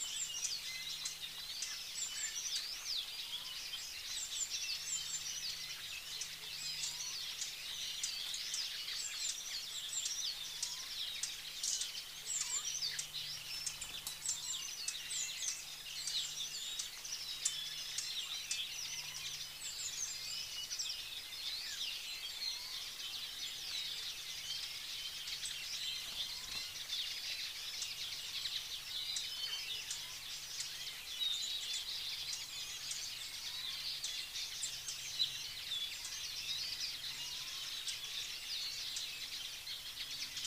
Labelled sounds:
Common Linnet (Linaria cannabina)